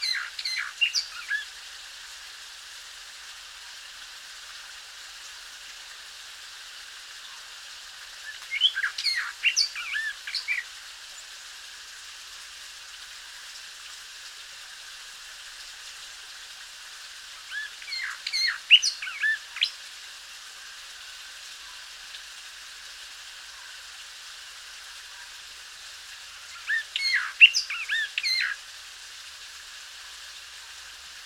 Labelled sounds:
Blue Mockingbird (Melanotis caerulescens)
- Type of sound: song